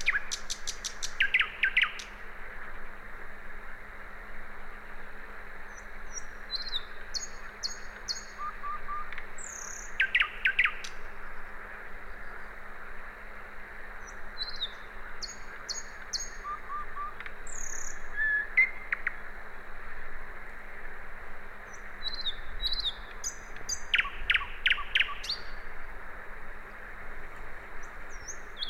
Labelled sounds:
Thrush Nightingale (Luscinia luscinia)
- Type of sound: song